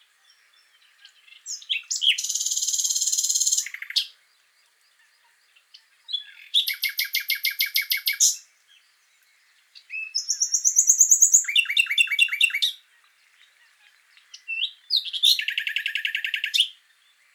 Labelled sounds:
Common Nightingale (Luscinia megarhynchos)
- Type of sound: song